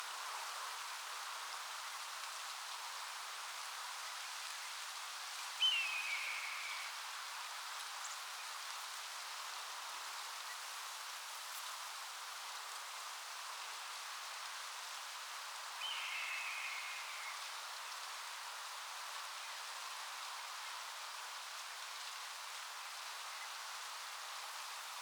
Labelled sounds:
Red-tailed Hawk (Buteo jamaicensis)
- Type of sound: flight call
- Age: adult
- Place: Smith Bybee Wetlands, North Portland, Multnomah County, Oregon, United States
- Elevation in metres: 0
- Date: 2020-12-12 14:36